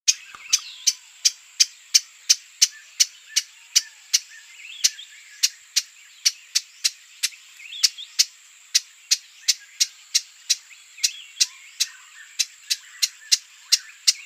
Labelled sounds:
Lanceolated Warbler (Locustella lanceolata)
- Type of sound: call
- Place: Cuc Phuong National Park, Vietnam
- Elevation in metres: 500
- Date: 2010-03-21